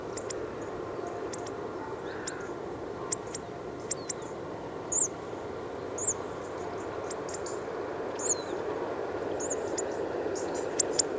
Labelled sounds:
Hawfinch (Coccothraustes coccothraustes)
- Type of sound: flight call
- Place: Carolles, Manche, Normandie, France
- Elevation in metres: 40
- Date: 2021-11-02 08:00